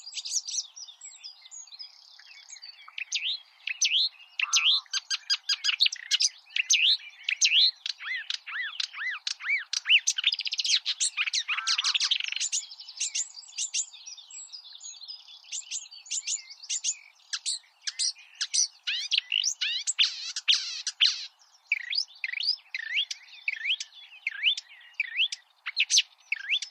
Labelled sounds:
Marsh Warbler (Acrocephalus palustris)
- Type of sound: song